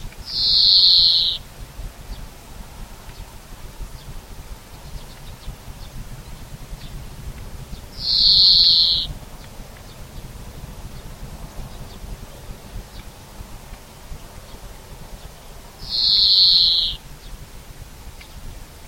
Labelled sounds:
European Greenfinch (Chloris chloris)
- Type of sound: call